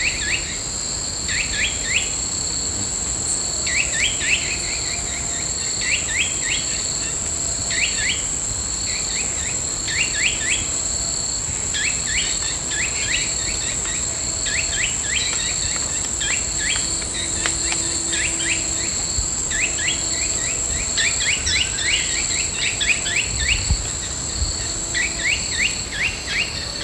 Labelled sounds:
Dwarf Tyrant-Manakin (Tyranneutes stolzmanni)
- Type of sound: call